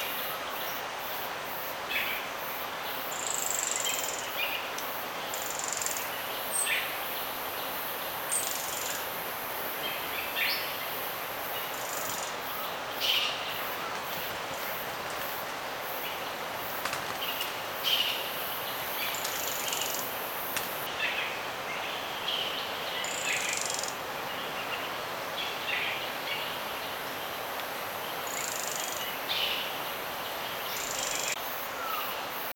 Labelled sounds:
Swynnerton's Robin (Swynnertonia swynnertoni)